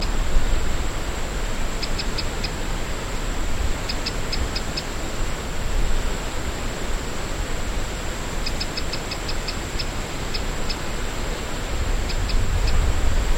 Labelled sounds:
Hill Prinia (Prinia superciliaris)
- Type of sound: call
- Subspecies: superciliaris
- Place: Guangdong province, Nan Kun Shan, China
- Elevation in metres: 500
- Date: 2011-07-02